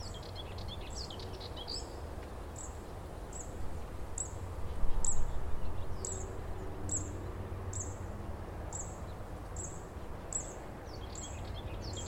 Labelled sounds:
Zitting Cisticola (Cisticola juncidis)
- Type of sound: song
- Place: Tarragonès (near Cambrils), Tarragona, Catalunya, Spain
- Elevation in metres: 30
- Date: 2020-05-20 09:30